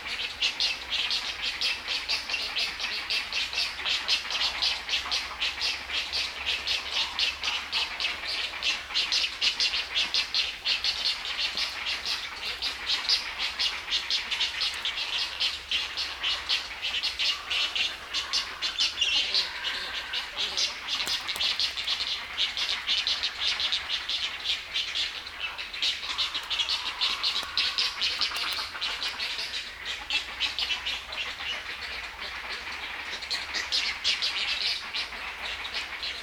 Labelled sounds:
Grey Heron (Ardea cinerea)